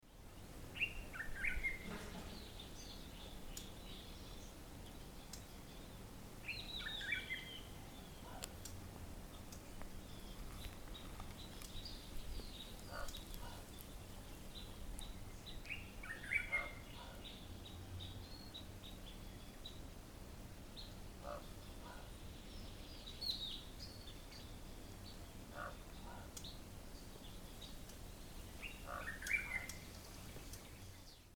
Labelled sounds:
Dark-capped Bulbul (Pycnonotus tricolor)
- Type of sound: song
- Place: Zomba plateau, Malawi
- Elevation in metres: 1600
- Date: 2009-04-26 06:30
- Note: ssp. naumanni in this locality, according to some authors